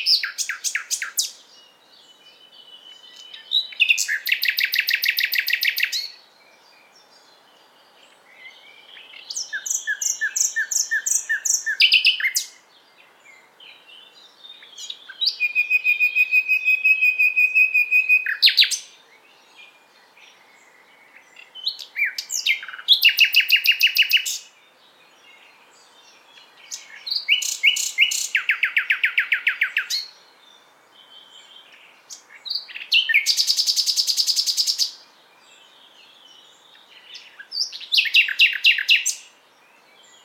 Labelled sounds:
Common Nightingale (Luscinia megarhynchos)
- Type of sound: song